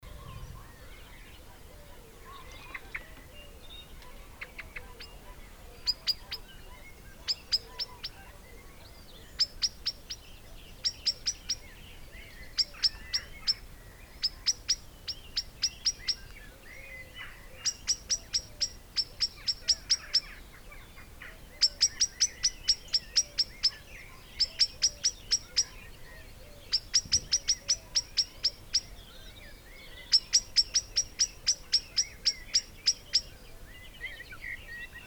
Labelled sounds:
Common Blackbird (Turdus merula)
- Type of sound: call, flight call, song
- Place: Ryedale District (near Helperthorpe), North Yorkshire, England, United Kingdom
- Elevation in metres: 80
- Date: 2013-03-31 06:30